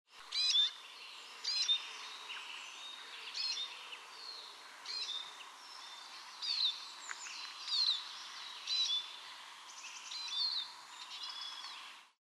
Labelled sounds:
Eurasian Siskin (Spinus spinus)
- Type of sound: call
- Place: Tessenderlo, Limburg, Vlaanderen, Belgium
- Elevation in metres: 40
- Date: 2018-03-14 10:30